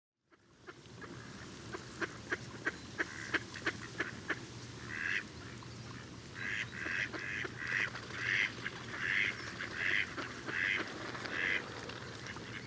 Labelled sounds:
Mallard (Anas platyrhynchos)
- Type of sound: call
- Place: Ossenisse, Hulst, Zeeland, Netherlands
- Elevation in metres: 0
- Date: 2020-10-09 09:00
- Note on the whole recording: Calls of a group of males with several females